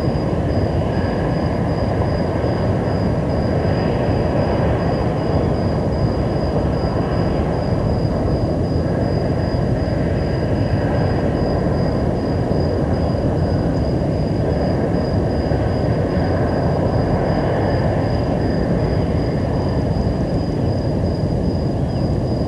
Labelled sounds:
Little Ringed Plover (Charadrius dubius)
- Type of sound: nocturnal flight call